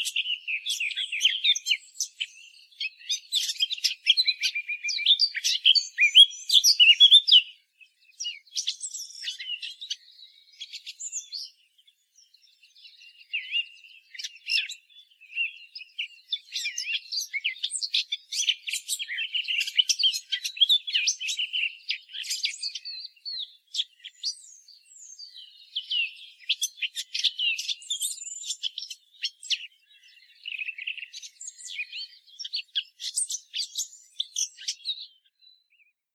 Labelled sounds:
Eurasian Blackcap (Sylvia atricapilla)
- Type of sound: song